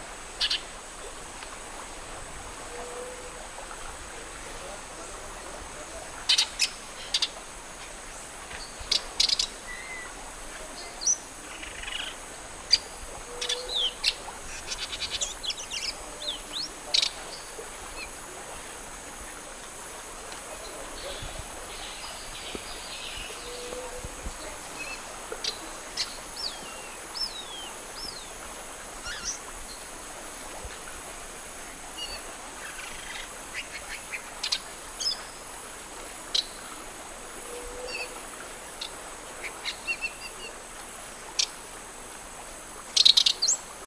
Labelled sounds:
Orange-crowned Oriole (Icterus auricapillus)
- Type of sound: call